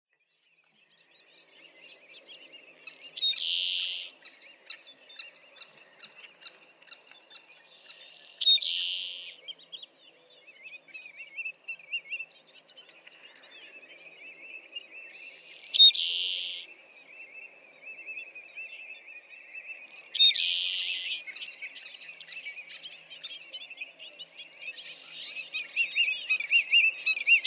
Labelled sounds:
Seaside Sparrow (Ammospiza maritima)
- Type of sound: song
- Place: Plum Island, Newbury, Essex County, Massachusetts, United States
- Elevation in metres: 15
- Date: 2018-06-25 07:30
- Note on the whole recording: bird perched up on taller grass at the back of one of the salt pans, 1 to 1/1/2' above the marsh